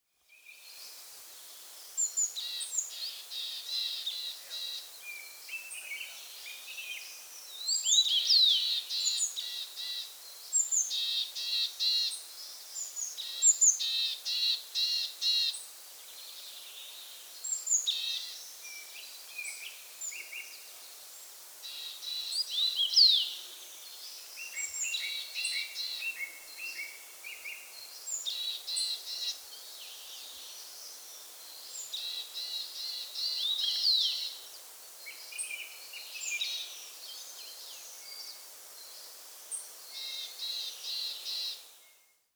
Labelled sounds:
Willow Tit (Poecile montanus)
- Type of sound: call
- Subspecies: baicalensis
- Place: Ridder, Ivanovskiy Mountains, Kazakhstan
- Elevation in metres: 1300
- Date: 2013-06-29 05:00